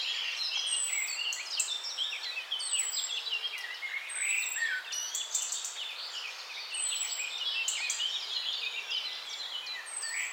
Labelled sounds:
European Robin (Erithacus rubecula)
- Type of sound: call
- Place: Saint-Amarin, Haut-Rhin, Grand Est, France
- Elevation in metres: 650
- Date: 2019-05-31 06:30